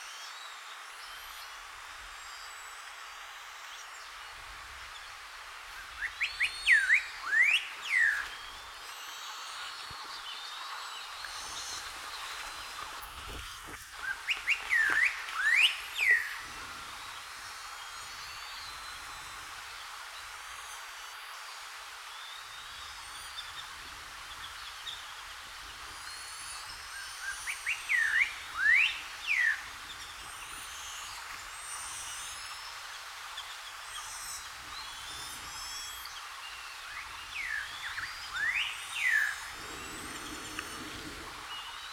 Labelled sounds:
Striated Laughingthrush (Grammatoptila striata)
- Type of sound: song